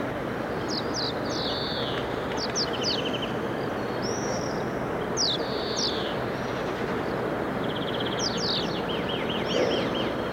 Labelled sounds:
Common House Martin (Delichon urbicum)
- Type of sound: flight call
- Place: Plaça Vila VNG - Catalunya, Spain
- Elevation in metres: 20
- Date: 2022-06-16 07:20